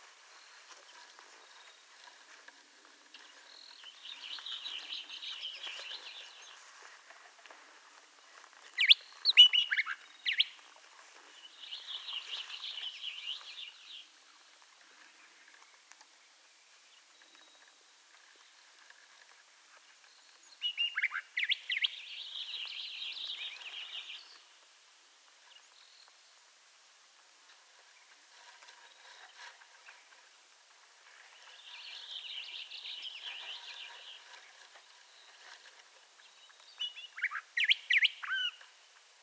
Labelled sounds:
Curve-billed Thrasher (Toxostoma curvirostre)